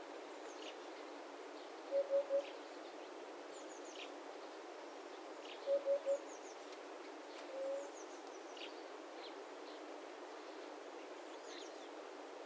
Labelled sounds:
Eurasian Hoopoe (Upupa epops)
- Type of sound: song